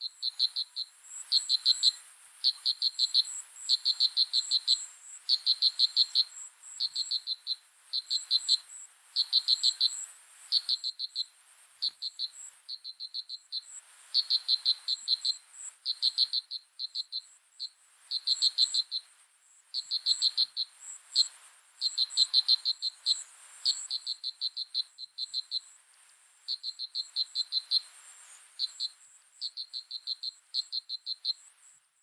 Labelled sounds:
Plain Prinia (Prinia inornata)
- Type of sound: alarm call